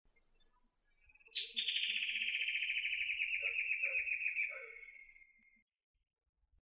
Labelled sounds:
Straight-billed Woodcreeper (Dendroplex picus)
- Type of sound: song
- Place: Mata da Ozara, São Sebastião do Tocantins, Tocantins, Brazil
- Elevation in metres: 110
- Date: 2014-06-21 08:00